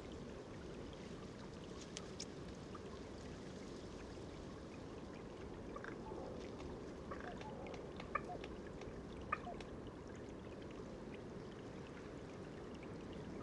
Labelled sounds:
Hooded Crow (Corvus cornix)